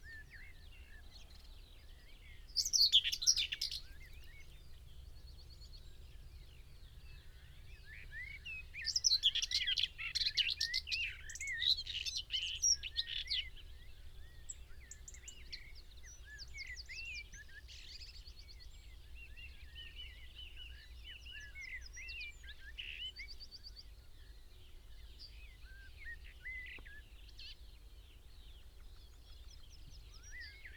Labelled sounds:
Common Whitethroat (Curruca communis)
- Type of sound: song
- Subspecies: communis
- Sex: male
- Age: adult
- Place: Ryedale District (near Helperthorpe), North Yorkshire, England, United Kingdom
- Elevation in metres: 90
- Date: 2020-06-15 08:20